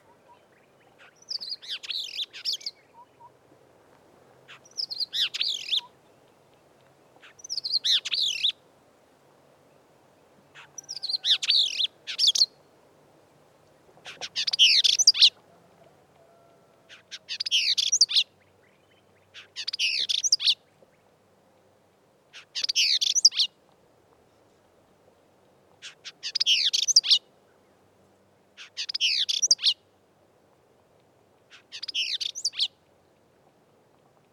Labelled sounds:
Dusky Indigobird (Vidua funerea)
- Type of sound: song
- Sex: male
- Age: adult
- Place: Makana Local Municipality (near Fort Brown), Western District, Eastern Cape, South Africa
- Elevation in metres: 600
- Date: 2021-02-27 10:30
- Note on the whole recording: Male bird seen singing from a phone line on the side of a gravel road in mid summer